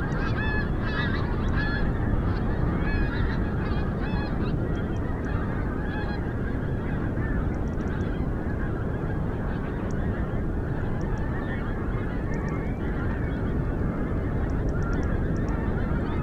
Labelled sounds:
Pink-footed Goose (Anser brachyrhynchus)